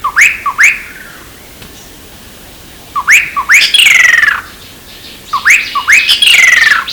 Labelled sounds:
Fülleborn's Boubou (Laniarius fuelleborni)
- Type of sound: call
- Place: Chervemba-area_unspecified_meters, Ndundulu Forest, Udzungwa Mts, Tanzania
- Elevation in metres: 2130
- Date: 1991-09-06 07:06
- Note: Typical